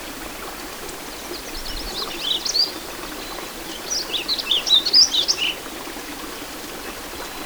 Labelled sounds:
Warbling Vireo (Vireo gilvus)
- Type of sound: song
- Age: adult
- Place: Sierra Nevada (near Tahoe City), Placer County, California, United States
- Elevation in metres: 1900
- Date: 2021-06-29 06:30
- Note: Amplitude modified. High-pass (250Hz) filter applied Tree at the edge of a meadow